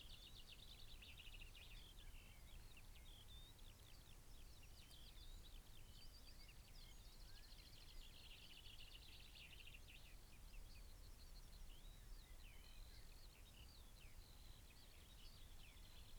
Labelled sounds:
Common Whitethroat (Curruca communis)
- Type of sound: song